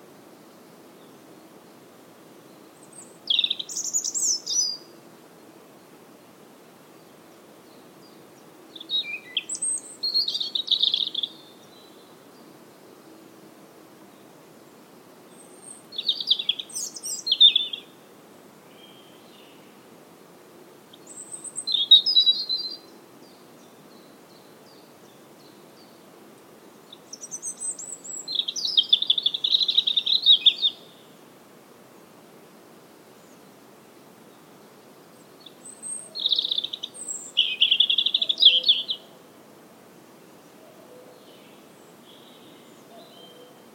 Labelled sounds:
European Robin (Erithacus rubecula)
- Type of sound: song